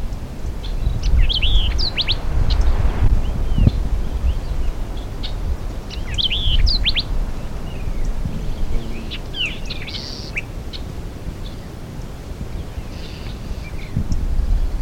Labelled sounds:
White-eyed Vireo (Vireo griseus)
- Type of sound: song